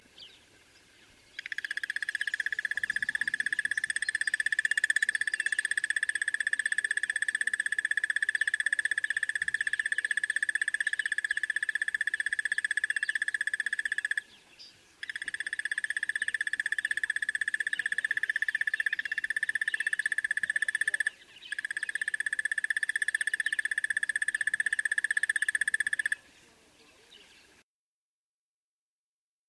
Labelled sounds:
Crested Barbet (Trachyphonus vaillantii)
- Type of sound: song
- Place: Kruger NP, South Africa
- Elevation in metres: 350
- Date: 2005-10-05 10:00